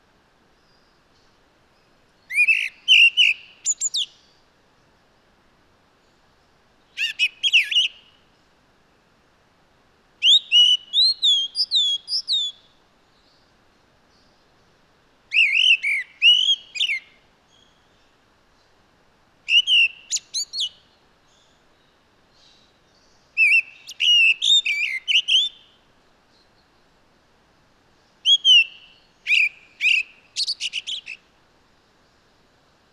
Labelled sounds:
Grey-winged Blackbird (Turdus boulboul)
- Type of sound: song